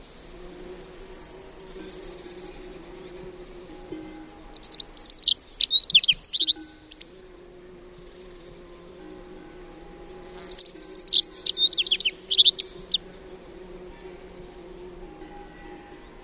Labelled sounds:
Rock Bunting (Emberiza cia)
- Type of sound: song